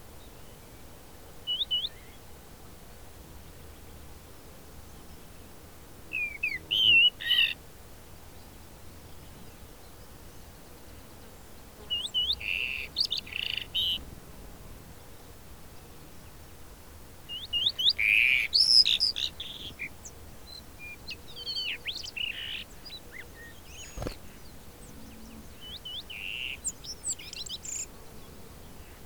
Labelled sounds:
Common Rock Thrush (Monticola saxatilis)
- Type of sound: song
- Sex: male
- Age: adult
- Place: Sierra Norte (near Rascafría), Madrid, Community of Madrid, Spain
- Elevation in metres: 1930
- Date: 2020-06-19 08:00
- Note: Macho adulto cantando desde posadero. En la parte final de la grabación el ave realiza canto en vuelo. Grabación realizada desde lo alto de un farallón rocoso, el hábitat está compuesto por pastizales de montaña salpicados de matorrales de Piorno serrano (Cytisus oromediterraneus ) y Cambroño ( Adenocarpus hispanicus) a 1950 metros de altitud aproximadamente. Se ha reducido el intervalo de tiempo entre las frases de la canción